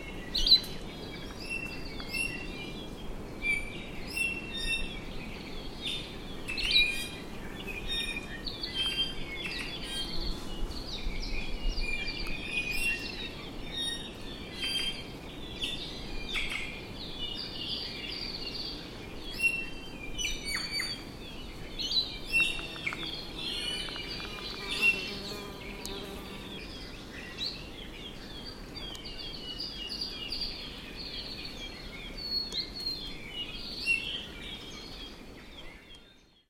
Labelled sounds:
Hawaii Akepa (Loxops coccineus)
- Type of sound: call